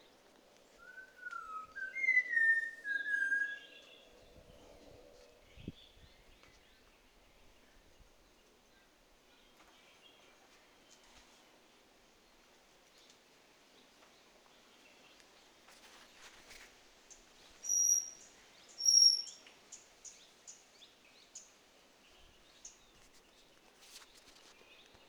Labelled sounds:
Malabar Whistling Thrush (Myophonus horsfieldii)
- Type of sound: song